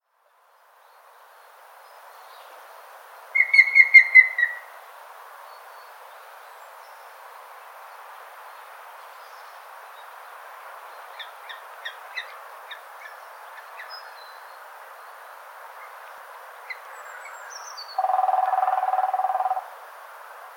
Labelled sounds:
Grey-headed Woodpecker (Picus canus)
- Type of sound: call, drumming, song
- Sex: male
- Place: Eriskircher Ried FN, Bodenseekreis, Friedrichshafen, Baden-Württemberg, Germany
- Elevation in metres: 400
- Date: 2018-02-04 10:00